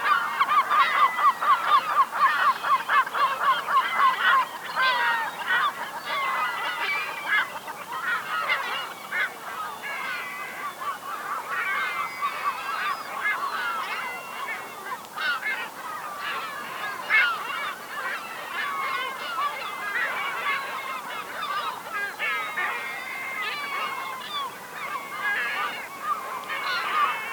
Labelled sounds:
Kelp Gull (Larus dominicanus)